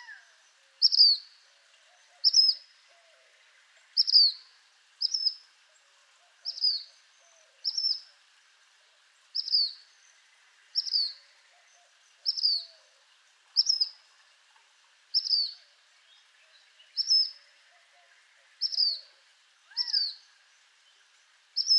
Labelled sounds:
Black Phoebe (Sayornis nigricans)
- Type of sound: dawn song